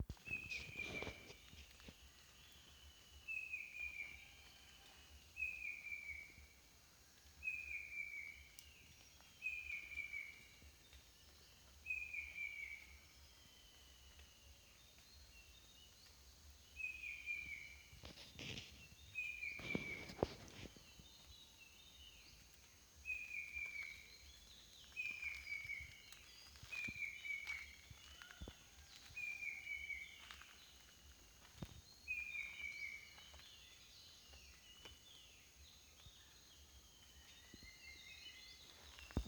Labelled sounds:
Banded Bay Cuckoo (Cacomantis sonneratii)
- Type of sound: call
- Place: Puthuppariyaram, Palakkad, Kerala, India
- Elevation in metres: 130
- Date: 2018-05-06